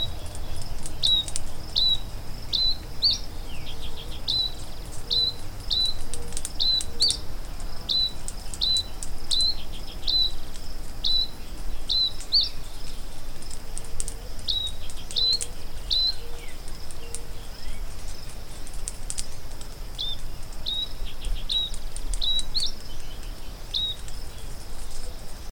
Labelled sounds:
American Dusky Flycatcher (Empidonax oberholseri)
- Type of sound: call